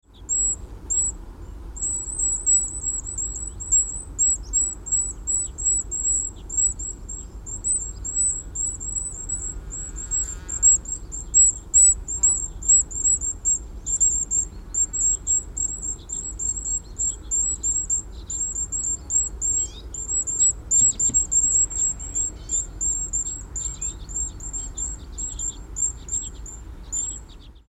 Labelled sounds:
Goldcrest (Regulus regulus)
- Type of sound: call
- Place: Hulsig Strand, Skagen, Frederikshavn Municipality, North Denmark Region, Denmark
- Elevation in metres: 0
- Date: 2019-09-21 11:00
- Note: Series of calls